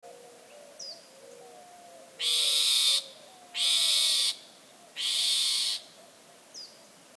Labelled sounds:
Loggerhead Shrike (Lanius ludovicianus)
- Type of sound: call
- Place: Cibola, La Paz, Arizona, United States
- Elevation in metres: 70
- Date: 2013-06-09 06:30
- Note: Bird was about 20 ft. from me perched on top of a bush